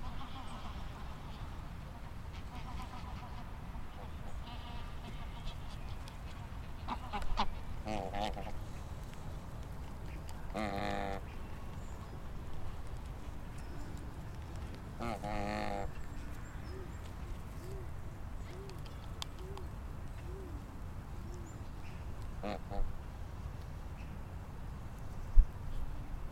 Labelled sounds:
Greylag Goose (Anser anser)
- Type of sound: call